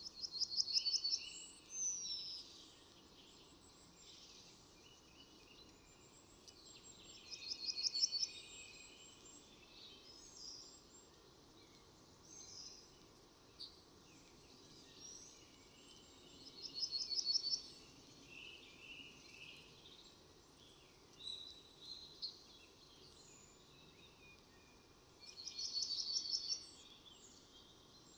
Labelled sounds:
Yellowhammer (Emberiza citrinella)
- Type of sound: song